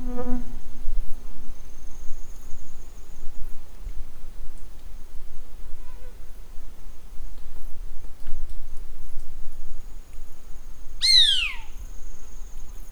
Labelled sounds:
Crane Hawk (Geranospiza caerulescens)
- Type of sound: song